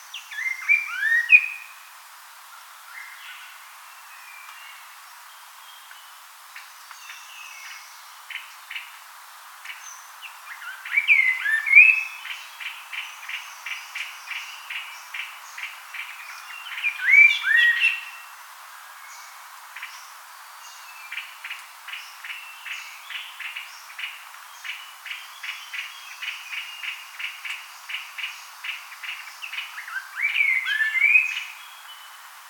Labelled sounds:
Tanzanian Illadopsis (Illadopsis distans)
- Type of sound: song
- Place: Dibililo camp, Mafwemiro forest, Mpwapwa, Dodoma Region, Tanzania
- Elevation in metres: 1972
- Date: 2019-06-04 06:54